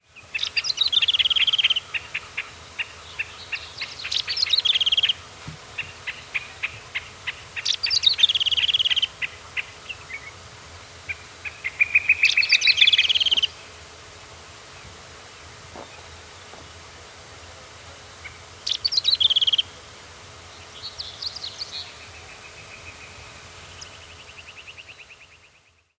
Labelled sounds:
Streaked Scrub Warbler (Scotocerca inquieta)
- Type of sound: call
- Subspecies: striata
- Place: Geno protected area, Iran
- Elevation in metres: 950
- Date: 2019-04-29 10:30